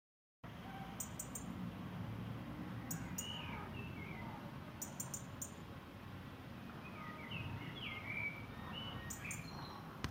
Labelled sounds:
European Robin (Erithacus rubecula)
- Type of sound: call
- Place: Arezzo, Provincia di Arezzo, Toscana, Italy
- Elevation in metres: 260
- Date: 2021-02-26 13:30